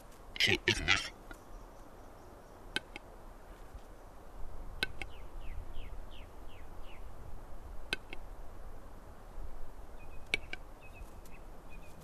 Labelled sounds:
Western Capercaillie (Tetrao urogallus)
- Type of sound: call